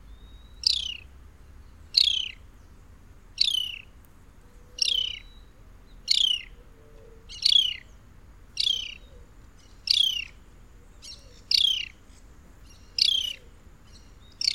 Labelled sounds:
Rufous-sided Crake (Laterallus melanophaius)
- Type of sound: call